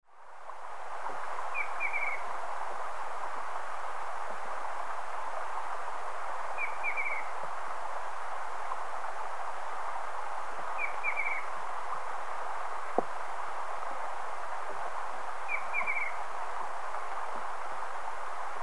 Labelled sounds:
Equatorial Antpitta (Grallaria saturata)
- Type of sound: song
- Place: Reserva Numbala, Palanda, Zamora Chinchipe, Ecuador
- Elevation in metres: 2900
- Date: 2021-06-07 07:00